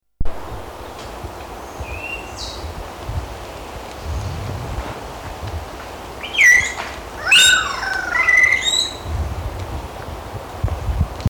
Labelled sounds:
Tongan Megapode (Megapodius pritchardii)
- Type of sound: duet, song
- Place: Hikutemotu, Niuafo'ou Island, Tonga
- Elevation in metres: 40
- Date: 2010-09-28